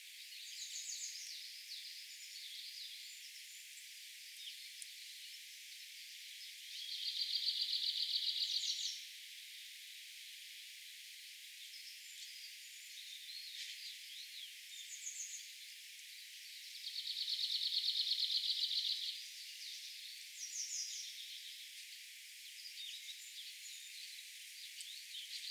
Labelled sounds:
Arctic Warbler (Phylloscopus borealis)
- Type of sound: song